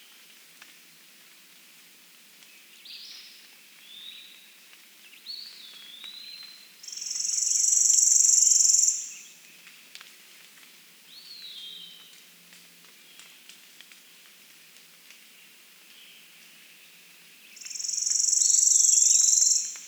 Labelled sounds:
Worm-eating Warbler (Helmitheros vermivorum)
- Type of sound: song